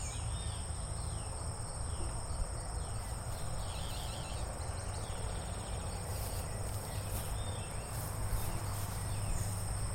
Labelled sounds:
Boat-billed Flycatcher (Megarynchus pitangua)
- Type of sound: song
- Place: Villavicencio, Meta, Colombia
- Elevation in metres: 440
- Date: 2016-10-13 08:00